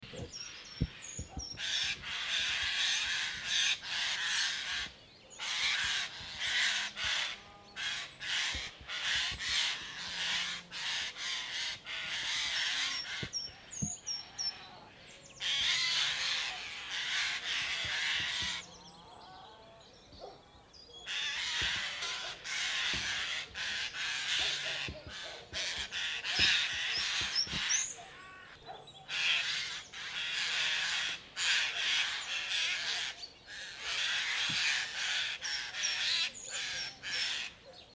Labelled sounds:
Eurasian Jay (Garrulus glandarius)
- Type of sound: call
- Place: Sierra de Béjar (near Valverde de Valdelacasa), Salamanca, Castilla y León, Spain
- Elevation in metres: 750
- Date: 2022-02-12 10:00
- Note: Son 10 Arrendajos los que intervienen en la sinfonía